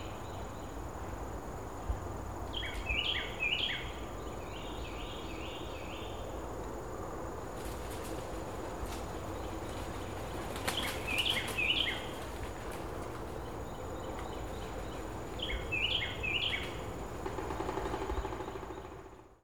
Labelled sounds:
Carolina Wren (Thryothorus ludovicianus)
- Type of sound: song